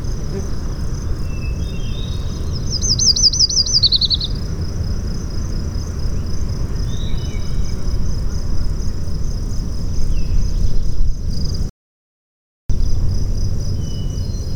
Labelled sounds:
Myrtle Warbler (Setophaga coronata)
- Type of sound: song